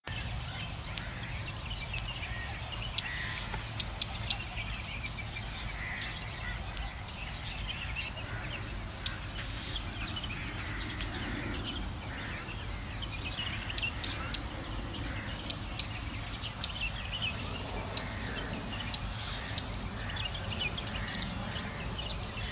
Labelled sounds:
Dusky Warbler (Phylloscopus fuscatus)
- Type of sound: call
- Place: Al Mamzar Park, Dubai, United Arab Emirates
- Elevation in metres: 10
- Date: 2018-11-01 09:00